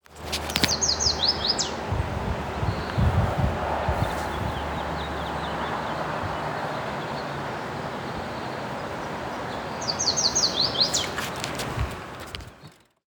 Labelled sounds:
American Yellow Warbler (Setophaga aestiva)
- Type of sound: song
- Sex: male
- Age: adult
- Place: Old St Vrain Rd, Boulder Cty, CO, United States
- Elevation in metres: 1700
- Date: 2022-07-08 12:23